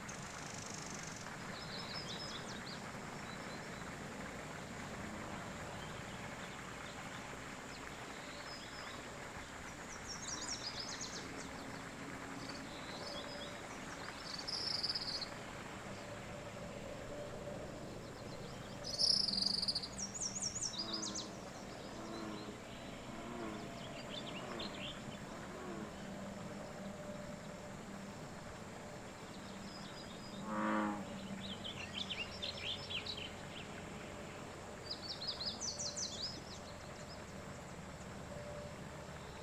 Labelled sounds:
Tropical Kingbird (Tyrannus melancholicus)
- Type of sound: call